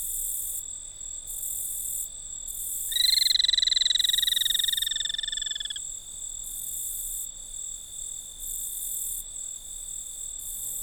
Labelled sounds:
Ocellated Crake (Micropygia schomburgkii)
- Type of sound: song
- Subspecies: chapmani
- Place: Maraú, Bahia, Brazil
- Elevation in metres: 10
- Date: 2023-11-06 07:00